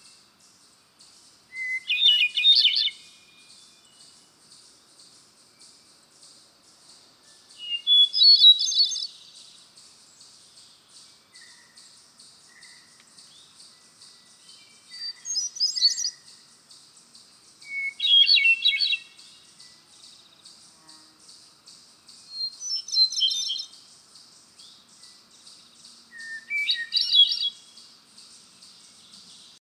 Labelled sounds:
Hermit Thrush (Catharus guttatus)
- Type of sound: song